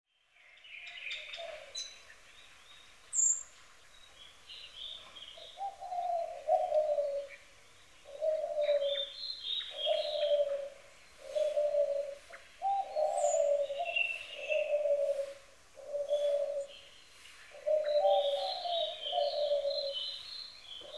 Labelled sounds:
Eyebrowed Thrush (Turdus obscurus)
- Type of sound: call
- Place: Tianlin Community, Shanghai, China
- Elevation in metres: 0
- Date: 2022-05-09 06:30